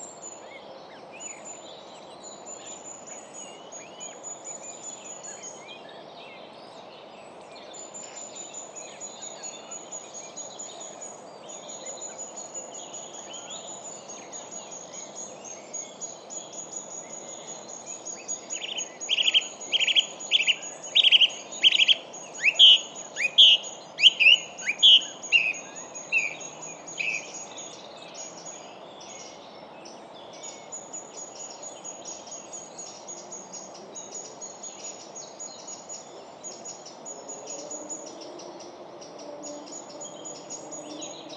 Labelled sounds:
Song Thrush (Turdus philomelos)
- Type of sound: song